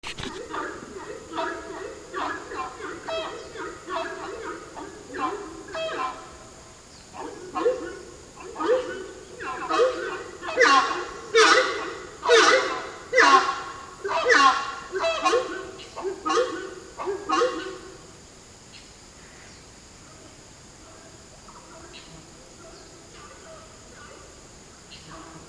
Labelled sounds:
Horned Screamer (Anhima cornuta)
- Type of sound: song
- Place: San José del Guaviare, Guaviare, Colombia
- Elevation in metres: 190
- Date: 2012-09-27 08:15